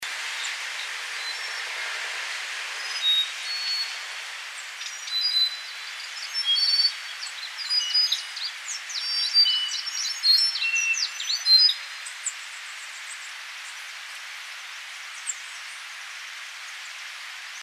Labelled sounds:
Andean Solitaire (Myadestes ralloides)
- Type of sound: song
- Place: Paty Trail, Carpish Mountains, Huanuco, Peru
- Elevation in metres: 2360
- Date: 2012-06-09 08:00
- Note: Response to playback from the same bird as in XC105213, perched in small shrubs along a rock bank about 5km to the north of the Paty Trail entrance along the Central Highway. Photo: